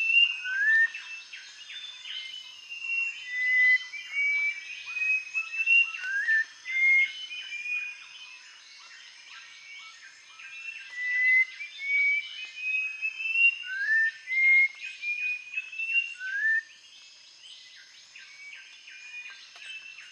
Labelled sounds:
Sooty-capped Babbler (Malacopteron affine)
- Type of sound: song